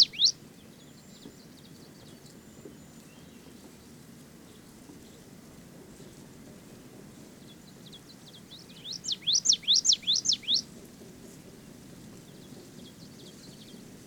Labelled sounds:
Common Yellowthroat (Geothlypis trichas)
- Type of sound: song